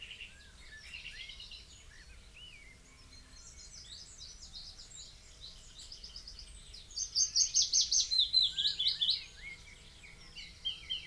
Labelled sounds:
Willow Warbler (Phylloscopus trochilus)